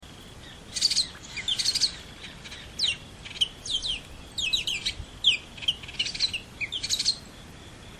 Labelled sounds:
Brown-and-yellow Marshbird (Pseudoleistes virescens)
- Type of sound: call
- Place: Banhado do Maçarico, Rio Grande, Rio Grande do Sul, Brazil
- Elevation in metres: 6
- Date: 2012-08-10 10:00
- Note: Group in sawgrass wetland